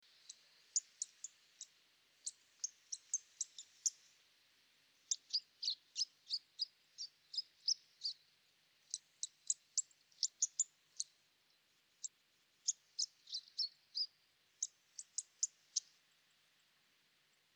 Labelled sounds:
Zitting Cisticola (Cisticola juncidis)
- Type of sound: song
- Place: Hengsha Island, Shanghai, Chongming, China
- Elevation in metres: 0
- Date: 2018-07-17 8:30